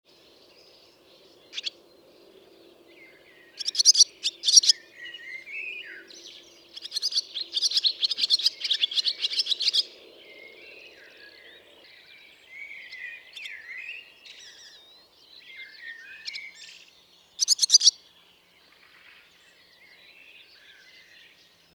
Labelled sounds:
Barn Swallow (Hirundo rustica)
- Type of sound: song
- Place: Kråks skjutfält, Karlsborg, Västergötland, Sweden
- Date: 2012-06-07 09:13